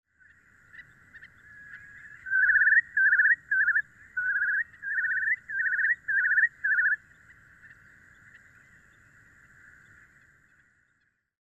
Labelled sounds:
Hudsonian Whimbrel (Numenius hudsonicus)
- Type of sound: song
- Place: La Paz, El Salvador
- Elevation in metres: 10
- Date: 2013-11-10 17:30
- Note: Recorded at Desembocadura del Río Jiboa, La Paz. Amplified recording